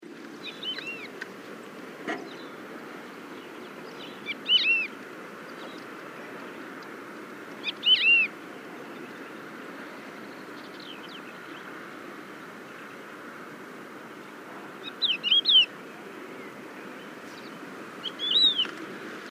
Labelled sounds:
Thekla's Lark (Galerida theklae)
- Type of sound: flight call
- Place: Serra de Rubió, Anoia, Catalunya, Spain
- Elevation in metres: 700
- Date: 2011-05-06 7:46